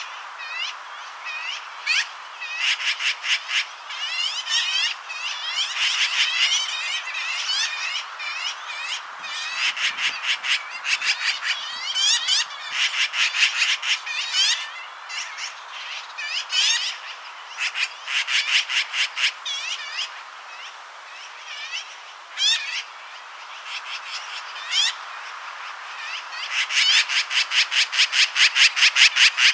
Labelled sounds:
Yellow-billed Magpie (Pica nuttalli)
- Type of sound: call